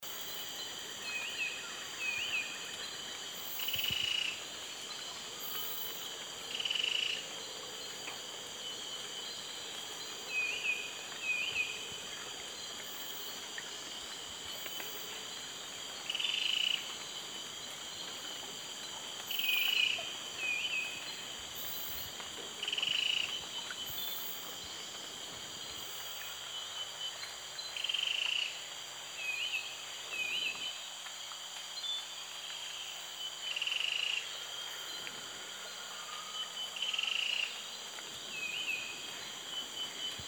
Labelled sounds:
Black-capped Becard (Pachyramphus marginatus)
- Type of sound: song
- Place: Rio Teuini, Serginal Tupy, Pauini, Amazonas, Brazil
- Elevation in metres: 100
- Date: 2013-05-07 06:30